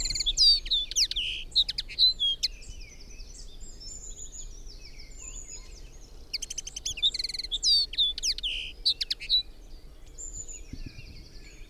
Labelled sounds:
Common Linnet (Linaria cannabina)
- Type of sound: song
- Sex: male
- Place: Ryedale District (near West Lutton), North Yorkshire, England, United Kingdom
- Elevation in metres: 100
- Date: 2012-03-04 07:30
- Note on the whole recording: Linnet soundscape ... not filtered ... parabolic ... background noise